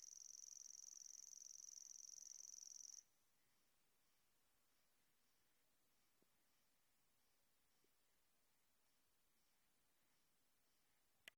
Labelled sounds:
Common Grasshopper Warbler (Locustella naevia)
- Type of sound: song